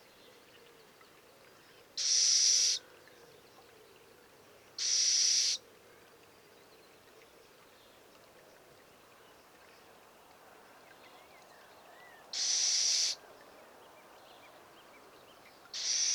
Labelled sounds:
Little Owl (Athene noctua)